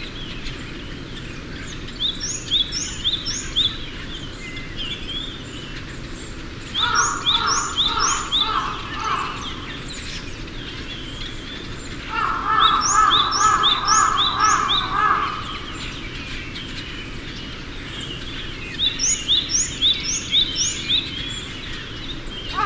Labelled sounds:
Japanese Tit (Parus minor)